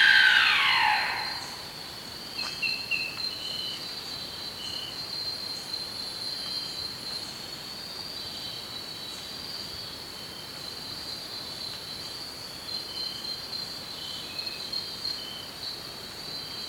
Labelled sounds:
Wattled Guan (Aburria aburri)
- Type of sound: song